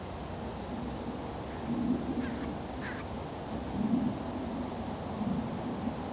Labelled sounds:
Common Snipe (Gallinago gallinago)
- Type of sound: nocturnal flight call
- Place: Amersfoort, Amersfoort, Utrecht, Netherlands
- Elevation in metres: 30
- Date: 2021-03-25 04:15